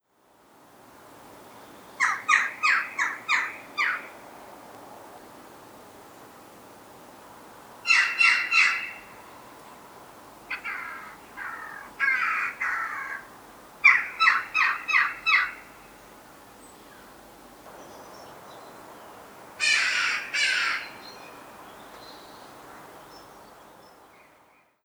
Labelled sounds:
Western Jackdaw (Coloeus monedula)
- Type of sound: call, flight call
- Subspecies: soemmerringii
- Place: Tartu, Tartu City, Tartu maakond, Estonia
- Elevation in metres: 70
- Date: 2020-07-27 05:30
- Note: HPF applied